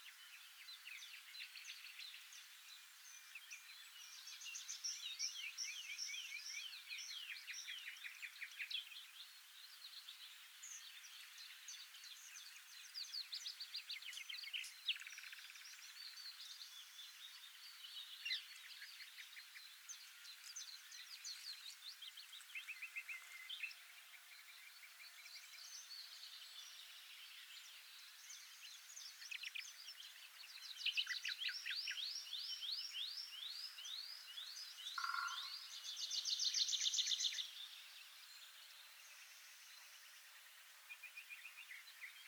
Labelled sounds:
Tree Pipit (Anthus trivialis)
- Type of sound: song